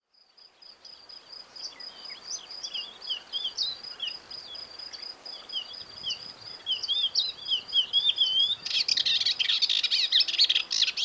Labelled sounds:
Melodious Warbler (Hippolais polyglotta)
- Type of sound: song
- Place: Hammam Bourguiba, Ain Draham, Jendouba, Tunisia
- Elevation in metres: 180
- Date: 2015-05-14 11:00